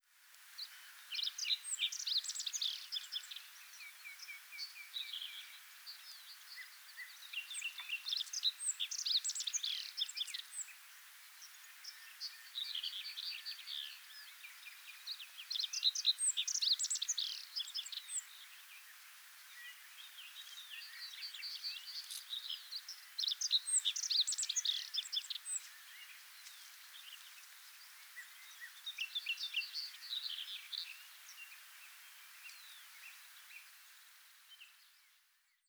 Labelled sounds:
Rock Bunting (Emberiza cia)
- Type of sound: song
- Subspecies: par
- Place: Dasht-Ijum, Muminobod, Khatlon Province, Tajikistan
- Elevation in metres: 2100
- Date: 2022-06-14 17:00